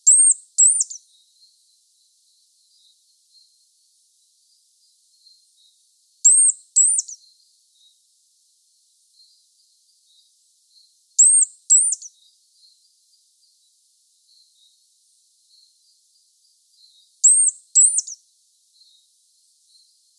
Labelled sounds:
Tawny-rumped Tyrannulet (Phyllomyias uropygialis)
- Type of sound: song